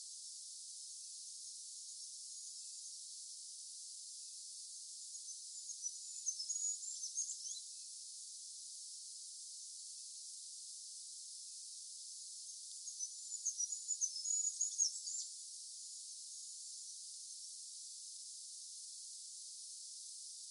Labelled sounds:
Goldcrest (Regulus regulus)
- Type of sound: song